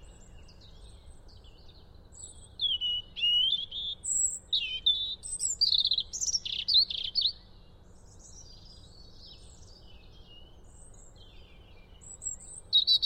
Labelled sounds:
European Robin (Erithacus rubecula)
- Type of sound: song